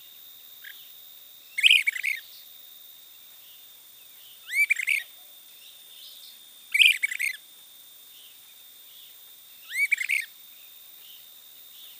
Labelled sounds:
Brown-crested Flycatcher (Myiarchus tyrannulus)
- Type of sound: dawn song